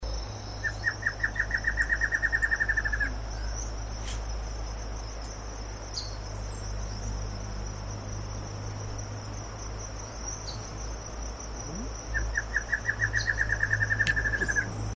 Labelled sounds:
Lined Antshrike (Thamnophilus tenuepunctatus)
- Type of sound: song, subsong
- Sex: male
- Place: Florencia, Caquetá, Colombia
- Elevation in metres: 1400
- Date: 2020-06-06 08:30